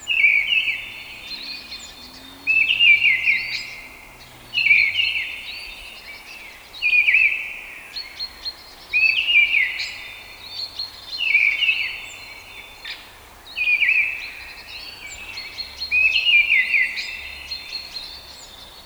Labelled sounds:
Mistle Thrush (Turdus viscivorus)
- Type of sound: song